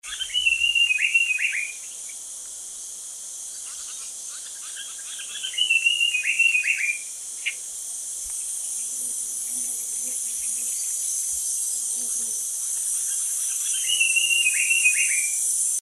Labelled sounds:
Malagasy Paradise Flycatcher (Terpsiphone mutata)
- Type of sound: song
- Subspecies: mutata
- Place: Ankarafantsika National Park, Mahajanga Province, Madagascar
- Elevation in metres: 110
- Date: 2013-12-03 09:00